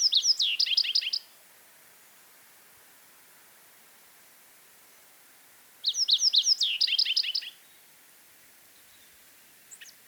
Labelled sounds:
Yellow-eyed Junco (Junco phaeonotus)